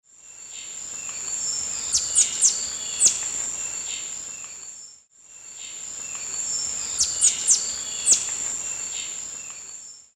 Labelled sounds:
Bay-headed Tanager (Tangara gyrola)
- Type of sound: flight call
- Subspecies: nupera
- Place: Pichincha: Pedro Vicente de Maldonado, Ecuador
- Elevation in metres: 500